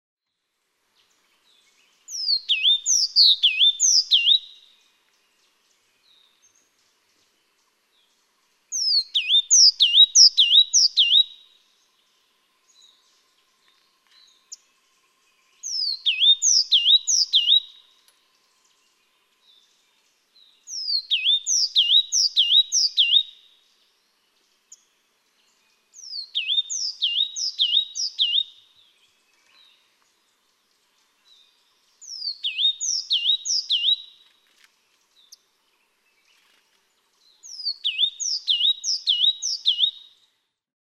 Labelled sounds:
Himalayan Black-lored Tit (Machlolophus xanthogenys)
- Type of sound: song
- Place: Mohan area, Corbett NP buffer zone, Uttarakhand, India
- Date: 2019-04-09 09:30